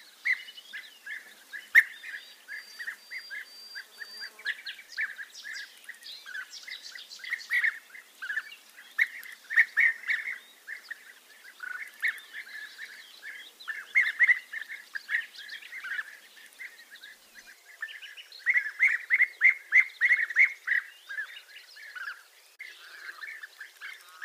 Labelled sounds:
European Bee-eater (Merops apiaster)